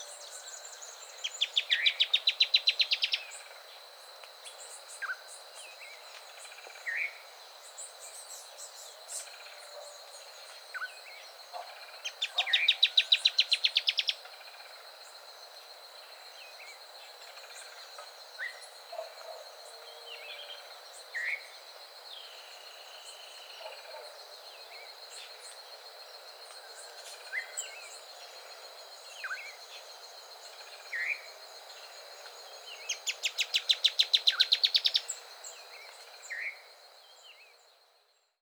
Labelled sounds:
Pacific Antwren (Myrmotherula pacifica)
- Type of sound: song
- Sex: male
- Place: Mindo (near San Carlos), Cantón San Miguel de Los Bancos, Pichincha, Ecuador
- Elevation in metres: 1300
- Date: 2023-01-10 07:00